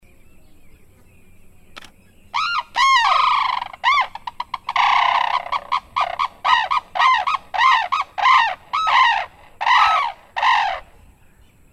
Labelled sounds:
Sarus Crane (Antigone antigone)
- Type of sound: song
- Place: Keoladeo National Park (near Shreenagar Rural), Bharatpur, Rajasthan, India
- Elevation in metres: 180
- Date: 2014-10-02 09:00
- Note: A pair of Sarus Cranes was foraging in a grassland and were making these calls from time to time. Didn't do any editing whatsoever except change the format from WAV to MP3